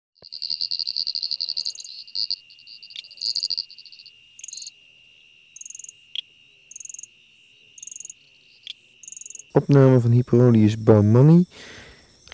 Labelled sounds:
Hyperolius baumanni
- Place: VR, Lolobi, Ghana
- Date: 1972-04-19 23:00
- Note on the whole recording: ID by Hoogmoed: Hyperolius baumanni